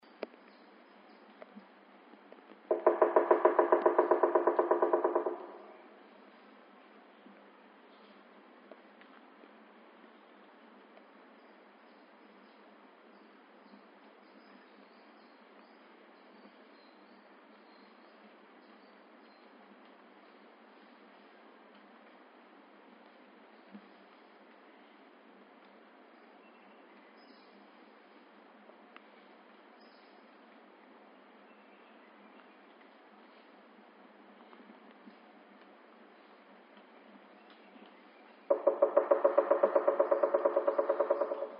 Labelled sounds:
White-bellied Woodpecker (Dryocopus javensis)
- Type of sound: drumming
- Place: krishnapur Trail, North Goa, Goa, India
- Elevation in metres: 170
- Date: 2019-02-24 10:00